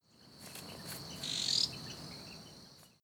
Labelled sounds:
Delicate Prinia (Prinia lepida)
- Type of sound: call
- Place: Yumurtalık Lagünleri Milli Parkı (Halep çamı ormanı), Adana, Turkey
- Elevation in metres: 0
- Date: 2020-12-13 16:30